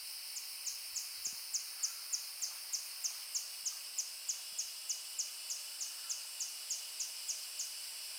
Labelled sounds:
Temminck's Sunbird (Aethopyga temminckii)
- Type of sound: call
- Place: Rafflesia Information Centre, Crocker Range, Sabah, Borneo, Malaysia
- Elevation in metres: 1400
- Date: 2023-03-28 16:38